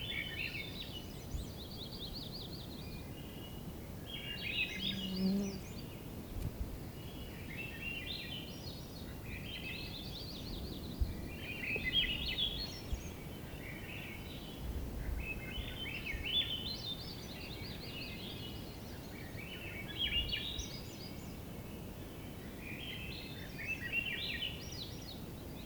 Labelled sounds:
Swainson's Thrush (Catharus ustulatus)
- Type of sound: song